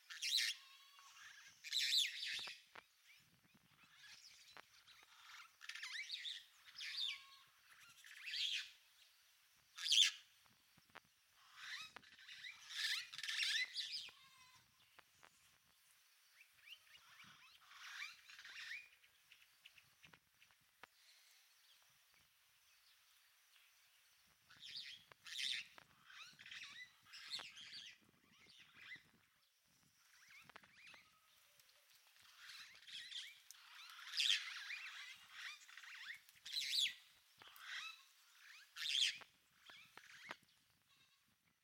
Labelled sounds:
Long-tailed Glossy Starling (Lamprotornis caudatus)
- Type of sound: call